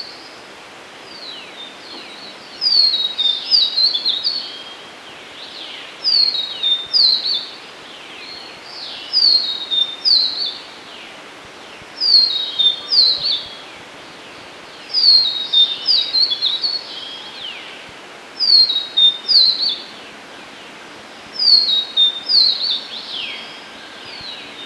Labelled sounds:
Taiwan Vivid Niltava (Niltava vivida)
- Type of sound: song